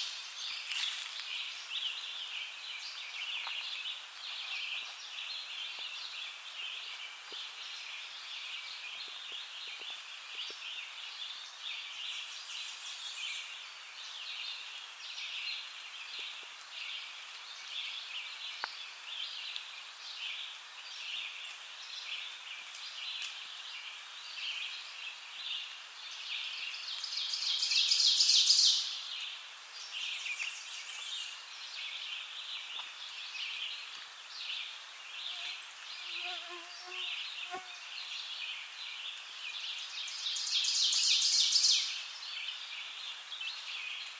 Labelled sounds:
Ovenbird (Seiurus aurocapilla)
- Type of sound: song